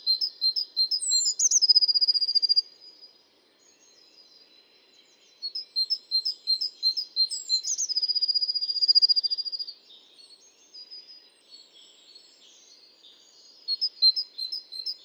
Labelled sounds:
Great Tit (Parus major)
- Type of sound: song